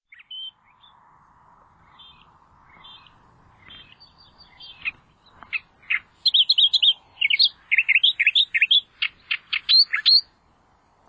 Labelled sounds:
Australian Reed Warbler (Acrocephalus australis)
- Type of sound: song
- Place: Jerrabombera Wetlands, Fyshwick, Australian Capital Territory, Australia
- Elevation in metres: 550
- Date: 2013-10-06 09:00